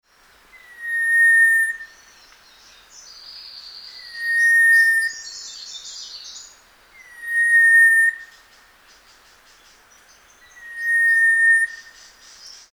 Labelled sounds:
Hook-billed Vanga (Vanga curvirostris)
- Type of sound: song
- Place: Ranomafana National Park, Madagascar
- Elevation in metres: 950
- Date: 2019-08-09